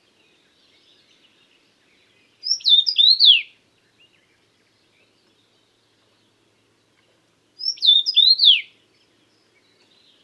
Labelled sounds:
Common Rosefinch (Carpodacus erythrinus)
- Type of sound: song